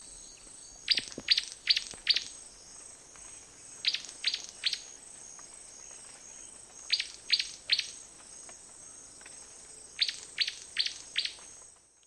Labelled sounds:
Grey-backed Camaroptera (Camaroptera brevicaudata)
- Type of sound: song
- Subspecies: tincta
- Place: Irobo, Région des lagunes, Ivory Coast
- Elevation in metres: 60
- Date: 2017-05-01 07:00